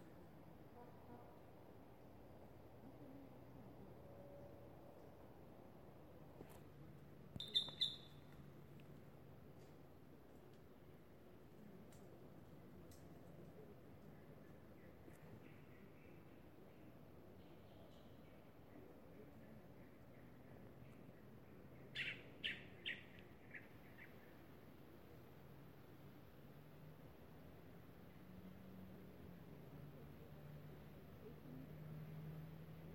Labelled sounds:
Yellow-whiskered Greenbul (Eurillas latirostris)
- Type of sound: call